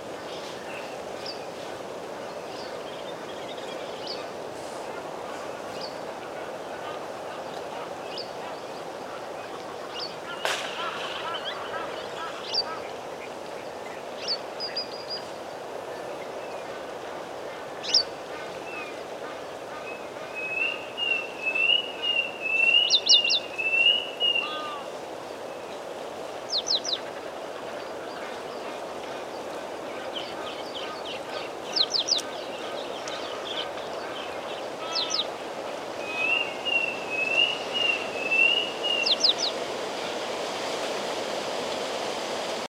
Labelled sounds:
Klaas's Cuckoo (Chrysococcyx klaas)
- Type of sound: song